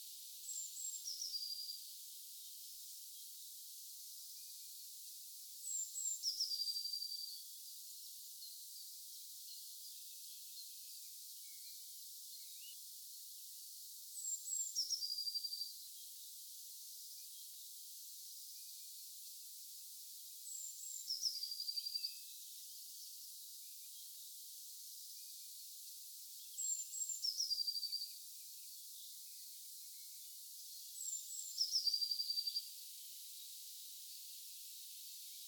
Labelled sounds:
Eurasian Blue Tit (Cyanistes caeruleus)
- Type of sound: song
- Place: Chojnice (near Funka), Chojnice County, Pomeranian Voivodeship, Poland
- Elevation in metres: 120
- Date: 2019-06-06 17:00